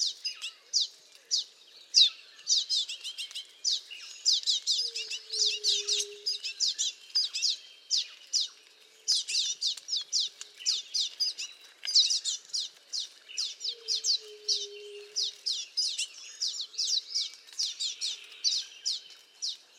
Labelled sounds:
Black-headed Siskin (Spinus notatus)
- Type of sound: call